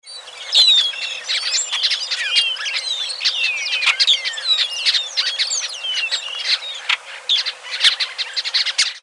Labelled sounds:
Greyish Baywing (Agelaioides badius)
- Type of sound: song
- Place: Estancia Lezcano, Hayes, Paraguay
- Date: 2001-08-22